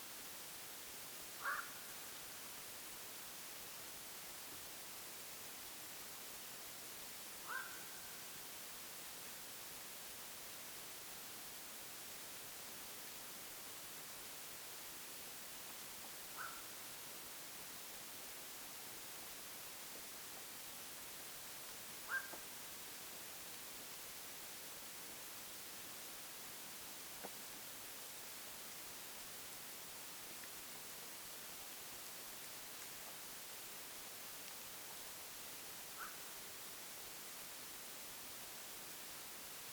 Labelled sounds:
Black-crowned Night Heron (Nycticorax nycticorax)
- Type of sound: nocturnal flight call
- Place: Grande-Rivière Château, Jura, Bourgogne-Franche-Comté, France
- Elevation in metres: 1100
- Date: 2021-03-31 21:00